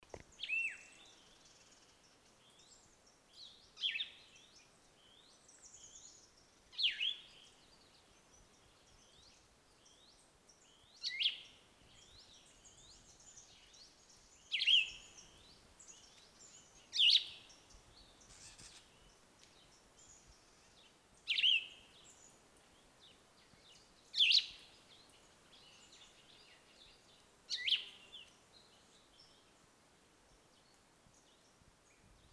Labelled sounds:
Plumbeous Vireo (Vireo plumbeus)
- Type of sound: song
- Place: Sheelite Canyon, Huachuca Mtns, Arizona, United States
- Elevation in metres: 1700
- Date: 2017-09-04 10:30